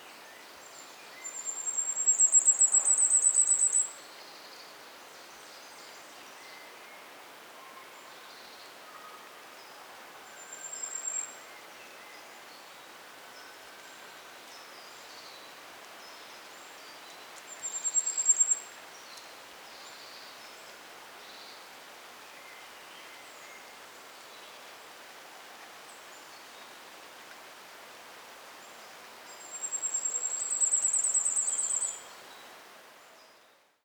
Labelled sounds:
Common Firecrest (Regulus ignicapilla)
- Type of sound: song